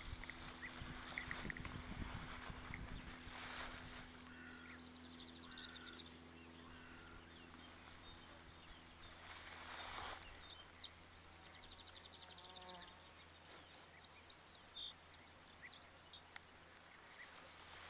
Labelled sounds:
Western Yellow Wagtail (Motacilla flava)
- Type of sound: song